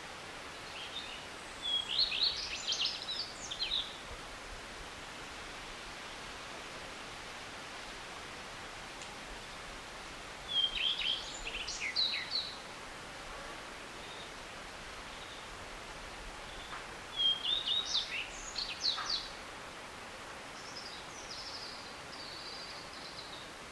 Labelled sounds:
Common Redstart (Phoenicurus phoenicurus)
- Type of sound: song